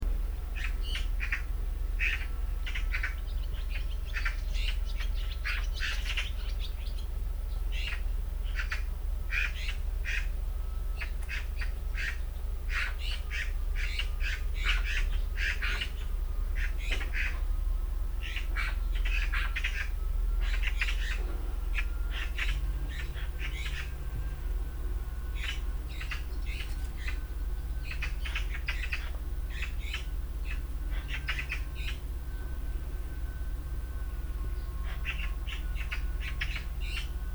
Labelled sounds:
Eurasian Magpie (Pica pica)
- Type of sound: begging call
- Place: Atessa, Provincia di Chieti, Abruzzo, Italy
- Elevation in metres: 240
- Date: 2018-08-10 08:00